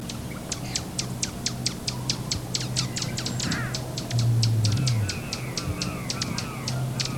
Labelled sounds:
Greater Rhea (Rhea americana)
- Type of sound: call
- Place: Chapada dos Guimaraes, Mato Grosso, Brazil
- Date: 2005-07-20 06:15
- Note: ID certainty 95%. (Archiv. tape 371 side B track 26 seq. A)